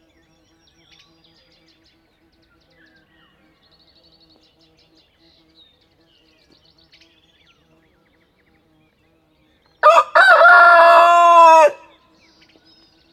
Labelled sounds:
Red Junglefowl (Gallus gallus)
- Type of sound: song